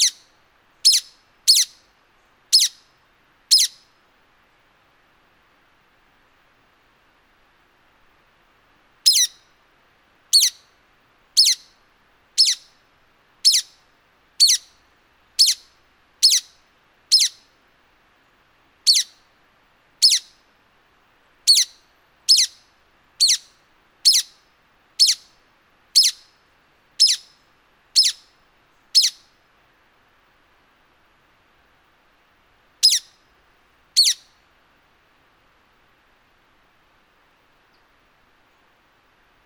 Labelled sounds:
Golden-bellied Flycatcher (Myiodynastes hemichrysus)
- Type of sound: call